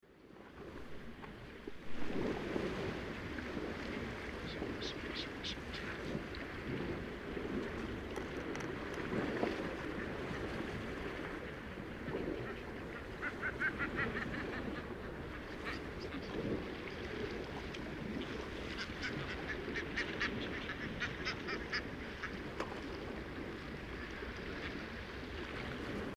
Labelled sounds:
Brown Booby (Sula leucogaster)
- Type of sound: call
- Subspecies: plotus
- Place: Duba, Tabuk Province, Saudi Arabia
- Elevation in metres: 10
- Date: 2020-10-27 16:00